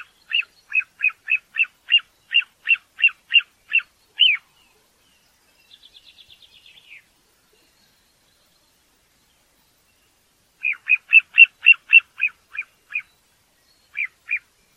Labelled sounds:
Little Ringed Plover (Charadrius dubius)